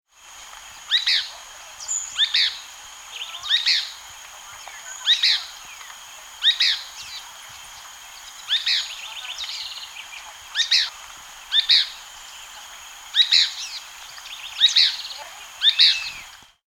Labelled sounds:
Pale-breasted Spinetail (Synallaxis albescens)
- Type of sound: song
- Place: Bellavista reserve, Victoria, Caldas, Colombia
- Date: 2009-12-28 09:00